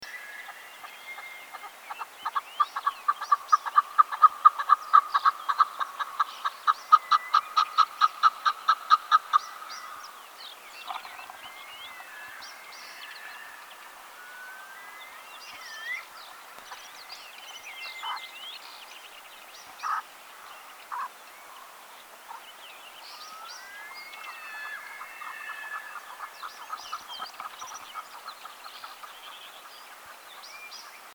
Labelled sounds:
Chukar Partridge (Alectoris chukar)
- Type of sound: song
- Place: Baga Bogt, Baruunbayan-Ulaan, Övörkhangai, Mongolia
- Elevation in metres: 2450
- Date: 2017-05-27 05:56